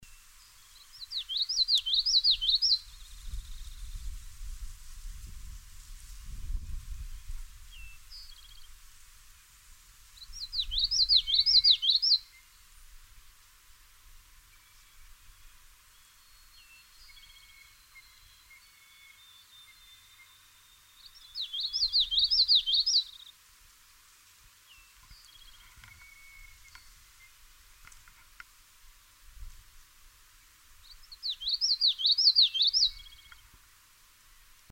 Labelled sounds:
Common Yellowthroat (Geothlypis trichas)
- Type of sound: song
- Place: Sally Brown Nature Preserve, Garrard County, Kentucky, United States
- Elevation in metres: 280
- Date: 2015-04-11 08:30